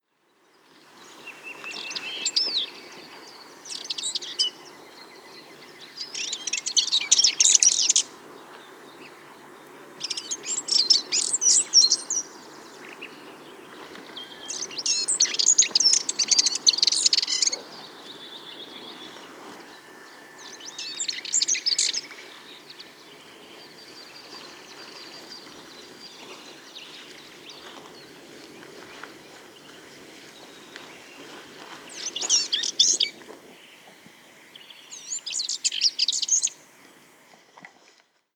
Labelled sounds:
Moltoni's Warbler (Curruca subalpina)
- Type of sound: song
- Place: Le Grau du Roi, France
- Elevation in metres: 0
- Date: 2018-04-22 08:00